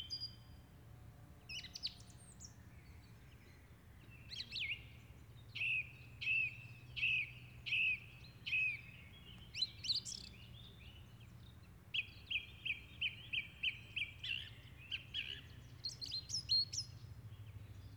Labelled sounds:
Song Thrush (Turdus philomelos)
- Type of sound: song